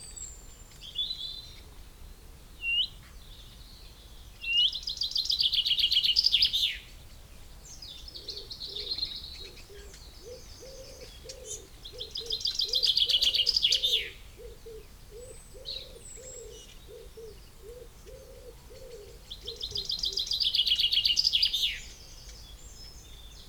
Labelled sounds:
Willow Warbler (Phylloscopus trochilus)
- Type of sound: call